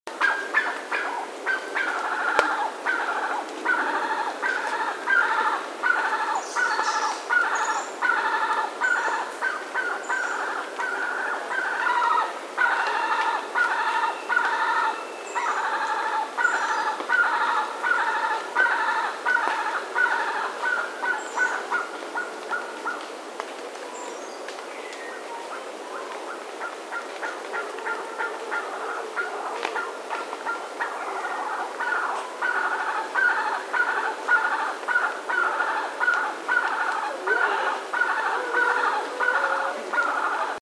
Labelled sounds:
Andean Guan (Penelope montagnii)
- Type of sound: call
- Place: Pico Humboldt Trail, Parque Nacional Sierra Nevada, Mérida, Venezuela
- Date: 2007-01-12 05:50